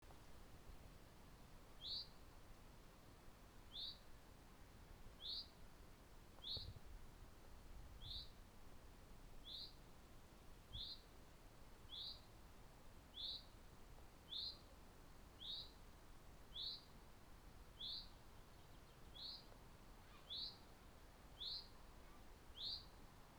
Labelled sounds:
Common Chaffinch (Fringilla coelebs)
- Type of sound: call
- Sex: male
- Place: Morlaas, Pyrénées-Atlantiques, Aquitaine-Limousin-Poitou-Charentes, France
- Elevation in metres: 340
- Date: 2015-07-26 13:00